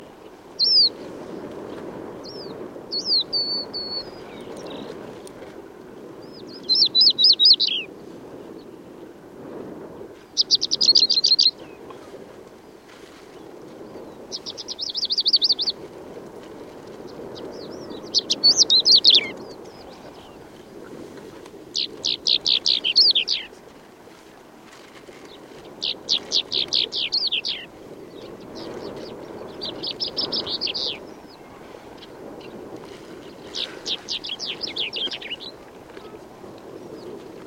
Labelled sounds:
Hume's Short-toed Lark (Calandrella acutirostris)
- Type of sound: song
- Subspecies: tibetana
- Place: Hainan Zangzuzizhizhou, Qinghai Sheng, China
- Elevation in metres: 3200
- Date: 2016-06-15 13:00